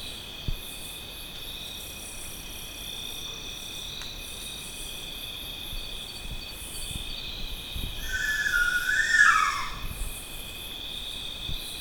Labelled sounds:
Brown Wood Owl (Strix leptogrammica)